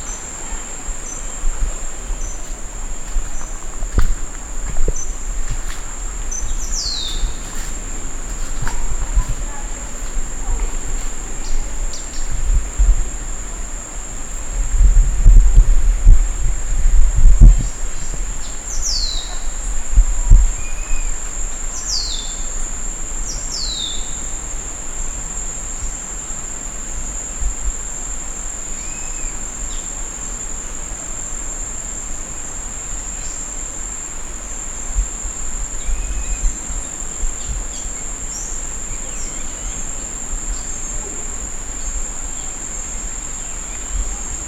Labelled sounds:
White-throated Shrike-Tanager (Lanio leucothorax)
- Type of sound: song